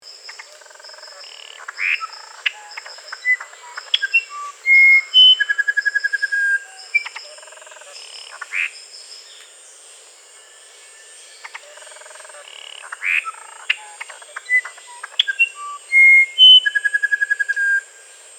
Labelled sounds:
Musician Wren (Cyphorhinus arada)
- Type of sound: song
- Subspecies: griseolateralis
- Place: Cristalino Jungle Lodge, MT, Brazil
- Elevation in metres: 250
- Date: 2009-10-06 09:00